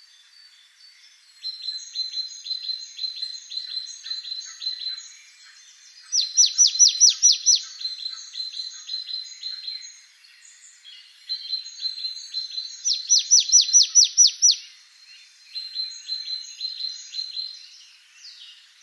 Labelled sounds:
Marsh Tit (Poecile palustris)